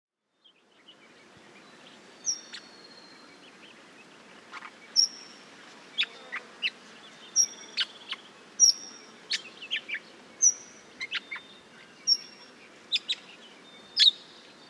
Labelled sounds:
Red-rumped Parrot (Psephotus haematonotus)
- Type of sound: call, song
- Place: Yathong Nature Reserve, Eastern Boundary, New South Wales, Australia
- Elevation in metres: 190
- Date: 2021-10-05 09:30